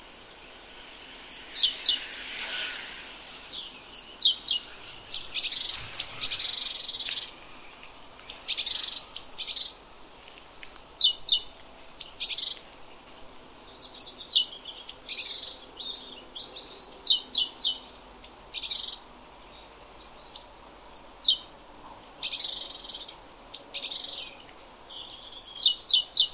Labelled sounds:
Great Tit (Parus major)
- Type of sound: call
- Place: Biard, Vienne, Nouvelle-Aquitaine, France
- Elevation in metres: 80
- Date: 2019-11-06 12:00
- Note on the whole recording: Different calls